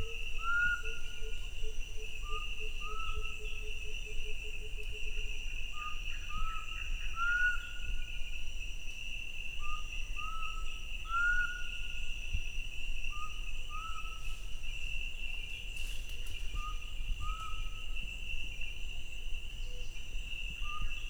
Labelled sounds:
Black Cuckoo (Cuculus clamosus)
- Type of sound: song